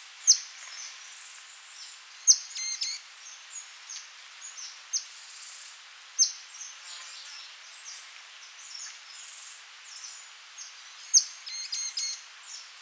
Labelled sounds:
Yellow-bellied Fantail (Chelidorhynx hypoxanthus)